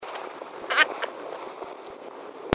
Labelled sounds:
Puna Ibis (Plegadis ridgwayi)
- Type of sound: flight call
- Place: La Paz Department, Bolivia
- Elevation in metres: 4000
- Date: 2008-09-20 09:00
- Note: Alarm calls as a bird flushed in marshy puna